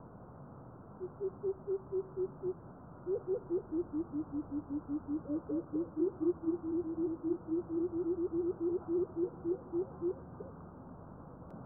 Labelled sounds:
Greater Coucal (Centropus sinensis)
- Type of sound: call
- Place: Muang Pattaya, Amphoe Bang Lamung, Chang Wat Chon Buri, Thailand
- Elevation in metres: 20
- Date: 2017-02-01 07:00